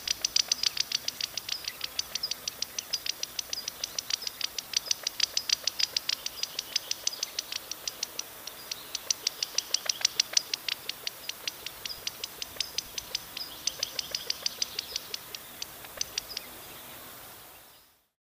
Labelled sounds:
California Quail (Callipepla californica)